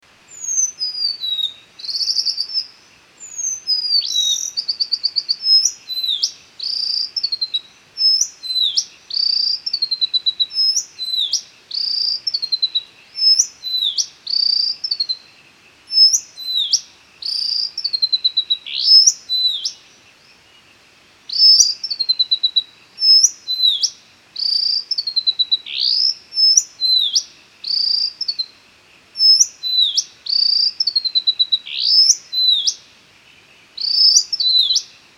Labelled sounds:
Mountain Wagtail (Motacilla clara)
- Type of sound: duet, song
- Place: Mutinondo Wilderness area, Northern Province, Zambia
- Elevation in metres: 1500
- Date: 2023-12-15